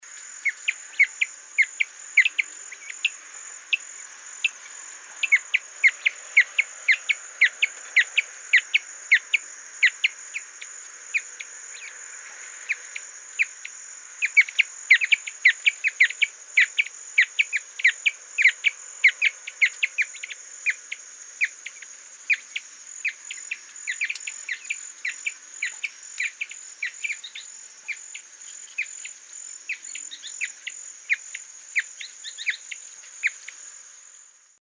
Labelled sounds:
Marsh Antwren (Formicivora acutirostris)
- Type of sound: duet, song
- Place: 10km east of Moji das Cruzes, SP, Brazil
- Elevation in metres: 750
- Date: 2005-08-28 15:20
- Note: Flat, shallow valley bottom with dense bulrushes (cattails). Duet by pair after playback of song of Paraná Antwren recorded in Santa Catarina. The faster paced song is probably by the female and the higher pitched, slower paced notes by the male. This population is being described as a new species within the genus Formicivora. The paper will also propose that Stymphalornis acutirostris be transferred to Formicivora